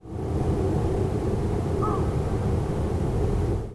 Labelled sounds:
Eurasian Bittern (Botaurus stellaris)
- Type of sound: nocturnal flight call
- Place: Kisa Kulla (near Kisa), Kinda Municipality, Östergötlands län, Sweden
- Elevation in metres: 130
- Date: 2020-04-11 00:30